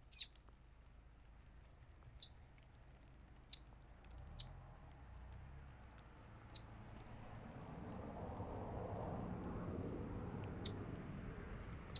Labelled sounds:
Rufous-sided Crake (Laterallus melanophaius)
- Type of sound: song